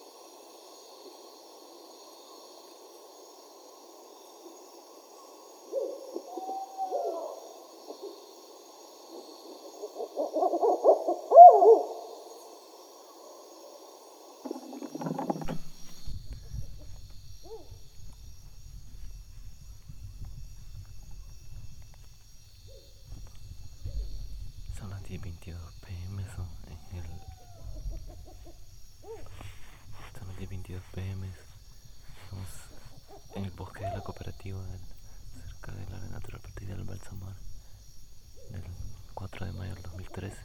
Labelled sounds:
Black-and-white Owl (Strix nigrolineata)
- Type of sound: song